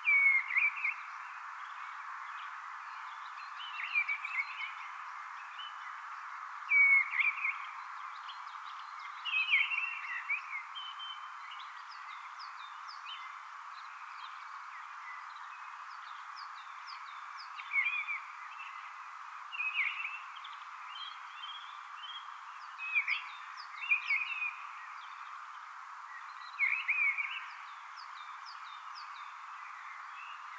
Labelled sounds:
Mistle Thrush (Turdus viscivorus)